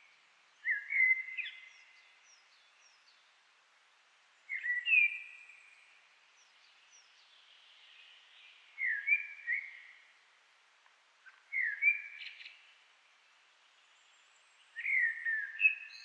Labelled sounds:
Common Blackbird (Turdus merula)
- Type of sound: song